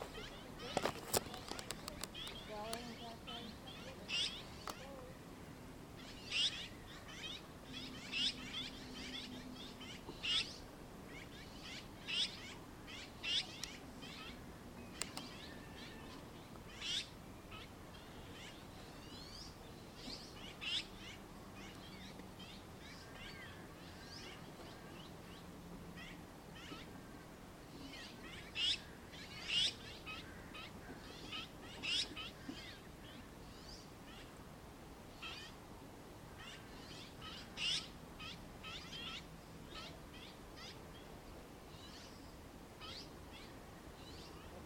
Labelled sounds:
Azure-winged Magpie (Cyanopica cyanus)
- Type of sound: alarm call, call
- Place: Ulaanbaatar, Khan-Uul, Ulaanbaatar, Mongolia
- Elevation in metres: 1300
- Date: 2016-06-09 08:30